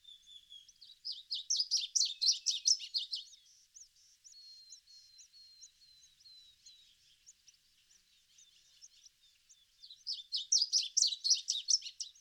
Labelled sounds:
Varied Bunting (Passerina versicolor)
- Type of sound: song